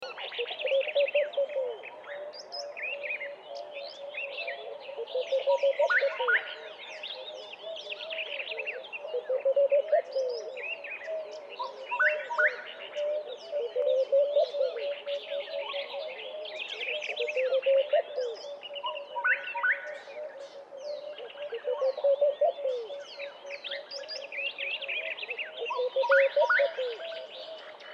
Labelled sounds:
Laughing Dove (Spilopelia senegalensis)
- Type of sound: song
- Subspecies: senegalensis
- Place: Mkhuze Game Reserve, Kwazulu-Natal, South Africa
- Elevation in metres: 120
- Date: 2019-11-06 06:17